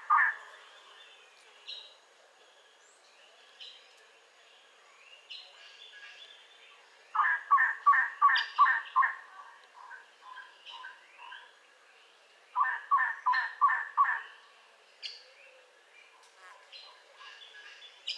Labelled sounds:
Elegant Trogon (Trogon elegans)
- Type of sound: song